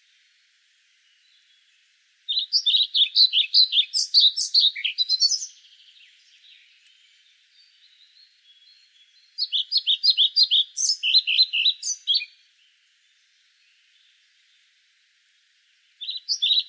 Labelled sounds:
European Pied Flycatcher (Ficedula hypoleuca)
- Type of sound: song